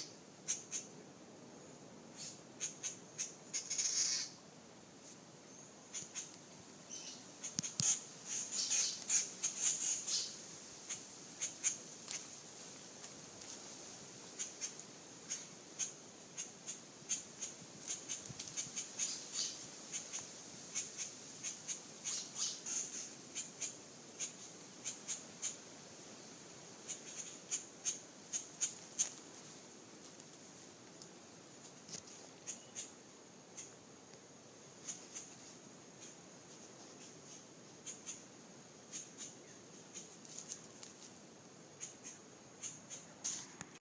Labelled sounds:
Fiji Shrikebill (Clytorhynchus vitiensis)